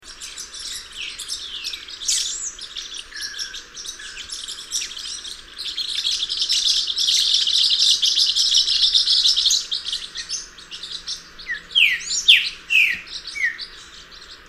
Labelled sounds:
Streaked Saltator (Saltator striatipectus)
- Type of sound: song
- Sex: male
- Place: Quebrada la Honda, zona 1, Ibagué, Tolima, Colombia
- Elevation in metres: 850
- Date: 2017-07-20 09:08